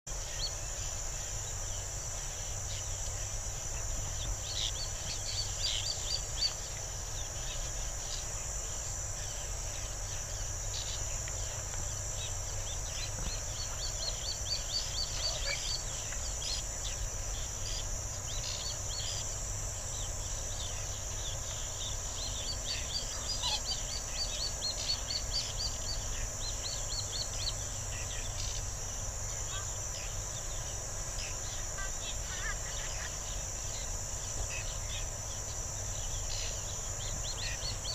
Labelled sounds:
Little Grebe (Tachybaptus ruficollis)
- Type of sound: begging call
- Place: brazo del este, sevilla, andalucía, Spain
- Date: 2016-09-25